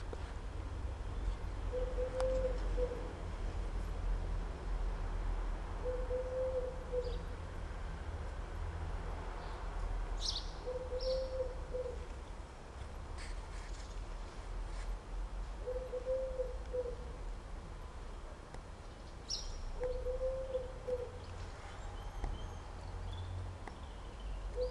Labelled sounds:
Eurasian Collared Dove (Streptopelia decaocto)
- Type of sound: song
- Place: Lasithi (near Agios Nikolaos), Crete, Decentralized Administration of Crete, Greece
- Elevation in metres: 30
- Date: 2022-09-29 8:30